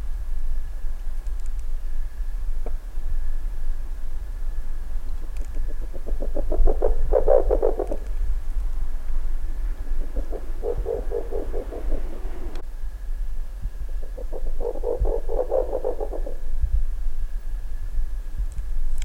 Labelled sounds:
Rusty-barred Owl (Strix hylophila)